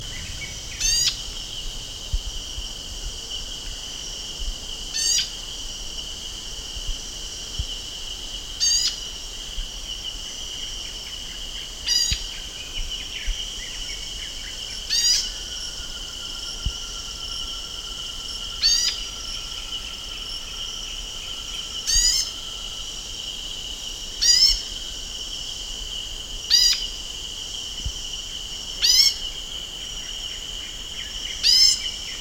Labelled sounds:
Grey-backed Camaroptera (Camaroptera brevicaudata)
- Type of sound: alarm call, call
- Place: Budongo forest, Royal Mile, Bujenje (near Masindi), Masindi, Western Region, Uganda
- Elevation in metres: 1100
- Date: 2014-11-26 08:30